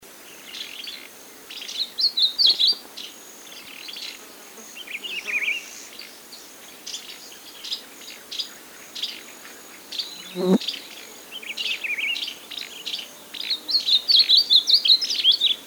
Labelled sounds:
Ultramarine Grosbeak (Cyanoloxia brissonii)
- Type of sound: song
- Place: Tianguá, Serra da Ibiapaba, state of Ceará., Brazil
- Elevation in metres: 750
- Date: 1998-03-13 06:31